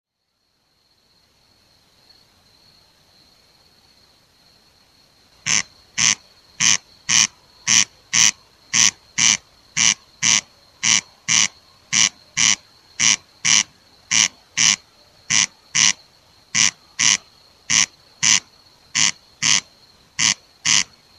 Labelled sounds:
Corn Crake (Crex crex)
- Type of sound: song
- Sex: male
- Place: Grebcha, Strelcha, Pazardzhik Province, Bulgaria
- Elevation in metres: 480
- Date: 2016-04-23 20:57